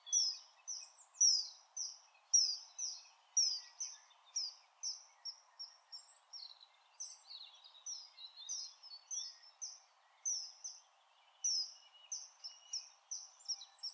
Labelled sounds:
Common Kingfisher (Alcedo atthis)
- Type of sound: call
- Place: Oder-Spree (near Spreenhagen), Brandenburg, Germany
- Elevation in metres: 40
- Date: 2020-04-12 06:55